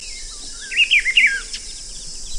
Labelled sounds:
Rufous-browed Peppershrike (Cyclarhis gujanensis)
- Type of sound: song
- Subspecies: flaviventris
- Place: Mecayapan, Veracruz, Mexico
- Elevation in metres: 550
- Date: 2017-06-28 10:30